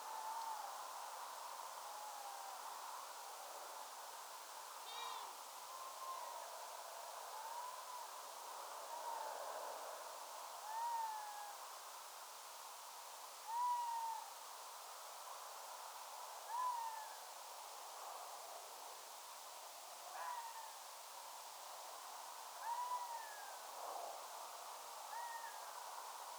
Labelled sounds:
Long-eared Owl (Asio otus)
- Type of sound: song